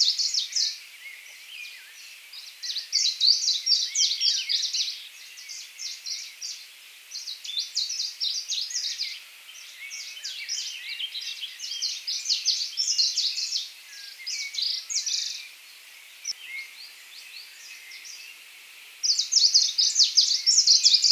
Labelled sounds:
Green Warbler (Phylloscopus nitidus)